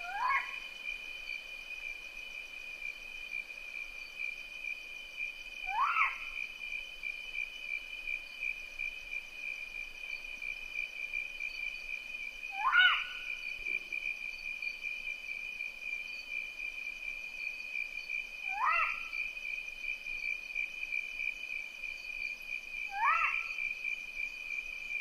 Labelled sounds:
Little Owl (Athene noctua)